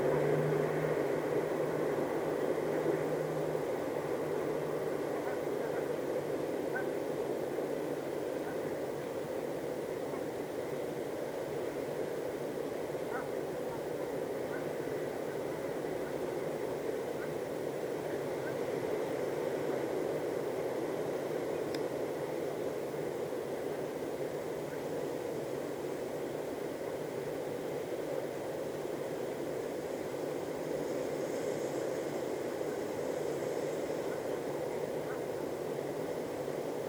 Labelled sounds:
Barnacle Goose (Branta leucopsis)